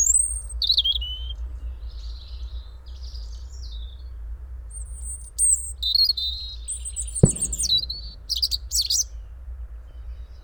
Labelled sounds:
European Robin (Erithacus rubecula)
- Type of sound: song